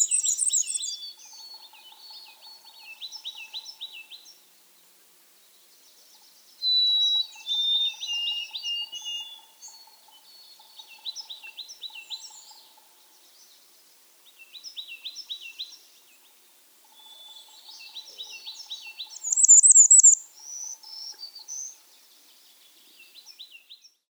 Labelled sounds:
Bay-breasted Warbler (Setophaga castanea)
- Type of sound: song